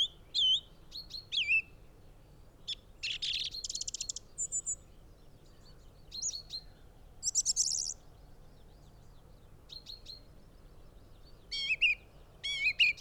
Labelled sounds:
Song Thrush (Turdus philomelos)
- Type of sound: song